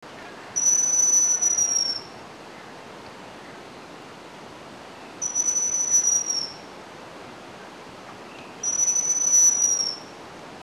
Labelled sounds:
Maroon-belted Chat-Tyrant (Ochthoeca thoracica)
- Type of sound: song
- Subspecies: angustifasciata
- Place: Huiquilla (ACP) - Amazonas, Peru
- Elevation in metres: 2500